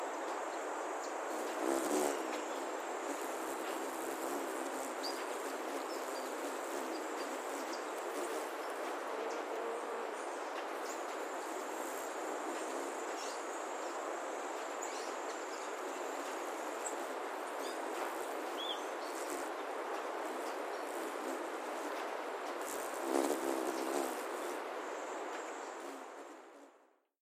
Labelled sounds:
Wire-crested Thorntail (Discosura popelairii)
- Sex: male
- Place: Zamora, Zamora, Zamora-Chinchipe, Ecuador
- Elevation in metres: 950
- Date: 2015-01-03 12:30
- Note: wing noise